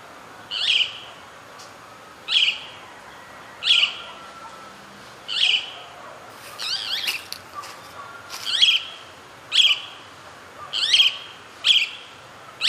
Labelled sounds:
Boat-billed Flycatcher (Megarynchus pitangua)